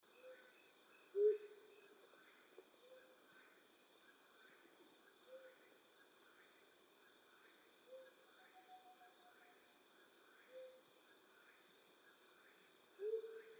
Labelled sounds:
Flammulated Owl (Psiloscops flammeolus)
- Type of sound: song
- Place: Rucker Canyon, Chiricahua Mountains, United States
- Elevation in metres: 1800
- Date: 2015-05-30 20:31
- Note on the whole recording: 3rd recording of Pair No 2 below Cypress Camp